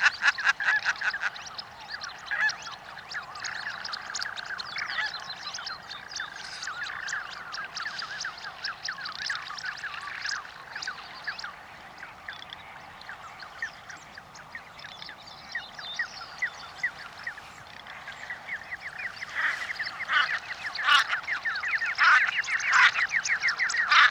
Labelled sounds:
Common Shelduck (Tadorna tadorna)
- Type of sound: song